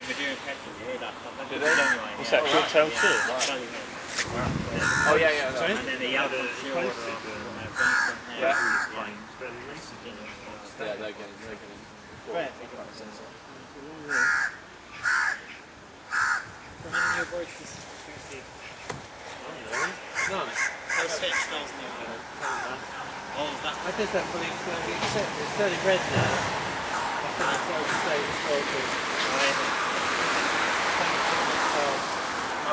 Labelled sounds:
House Crow (Corvus splendens)
- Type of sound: call
- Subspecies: splendens
- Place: Cobh, Cork, Cork, Ireland
- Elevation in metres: 20
- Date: 2010-09-13 09:30
- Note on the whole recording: Recorded using a Sony HDR-CX105 camcorder. Edited using Audacity; normalised, noise removal and high pass filter